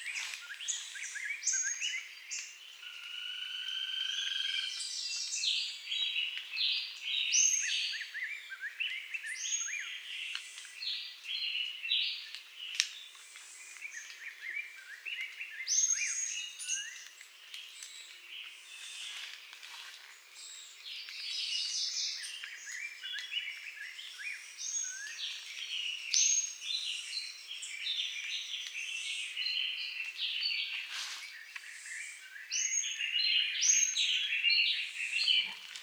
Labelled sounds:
Yellowish Flycatcher (Empidonax flavescens)
- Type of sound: call